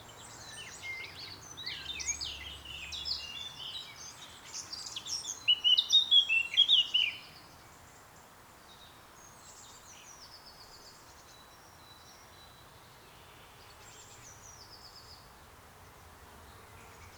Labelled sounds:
Eurasian Blackcap (Sylvia atricapilla)